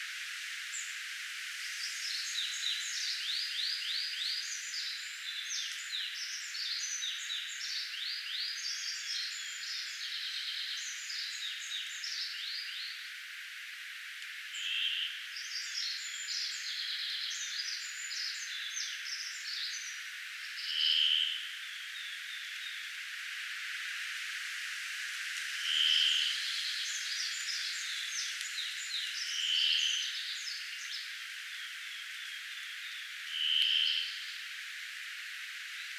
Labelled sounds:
Olive-backed Pipit (Anthus hodgsoni)
- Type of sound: song
- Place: Baikal Ringing Station, Tankhoy, Irkutsk, Russian Federation
- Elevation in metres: 440
- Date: 2018-06-07 05:40